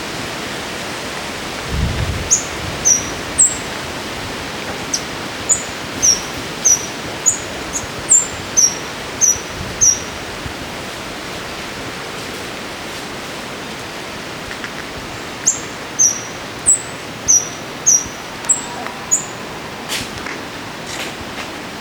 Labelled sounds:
Scaly-breasted Hummingbird (Phaeochroa cuvierii)
- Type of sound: song
- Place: Ipetí, Panama
- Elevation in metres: 80
- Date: 2022-02-26 13:00